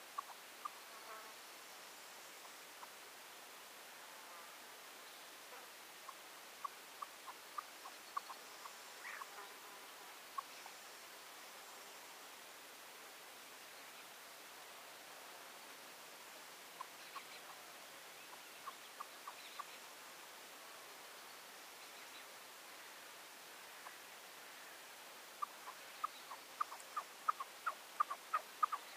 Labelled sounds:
Red-legged Partridge (Alectoris rufa)
- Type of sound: call